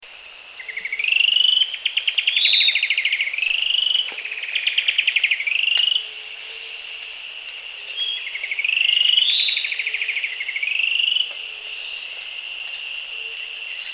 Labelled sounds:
Rufous-fronted Tailorbird (Orthotomus frontalis)
- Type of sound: song
- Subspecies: frontalis
- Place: Rajah Sikatuna NP, Bohol, Philippines
- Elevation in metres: 380
- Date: 2001-02-06 08:04